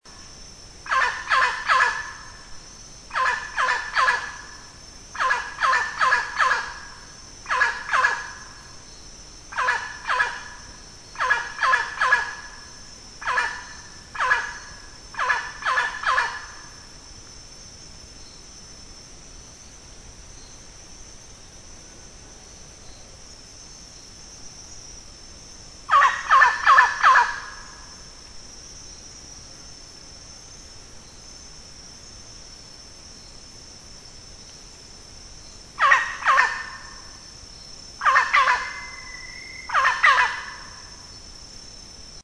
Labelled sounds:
Red-browed Amazon (Amazona rhodocorytha)
- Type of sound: call
- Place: Cupido & Refugio Farm, Linhares, state of Espírito Santo, SE Brazil., Brazil
- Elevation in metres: 80
- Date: 2010-06-16 16:50